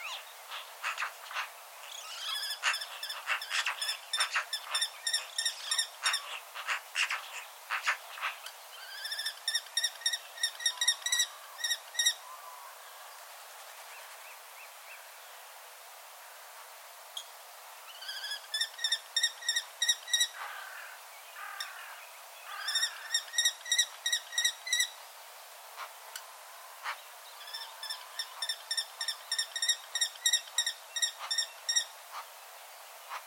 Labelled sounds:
Common Kestrel (Falco tinnunculus)